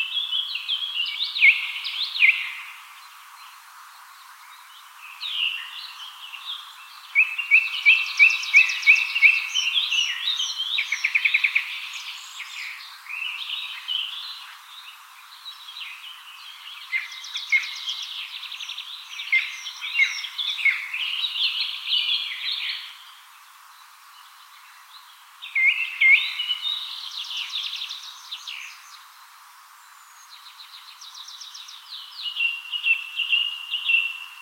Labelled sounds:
Song Thrush (Turdus philomelos)
- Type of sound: song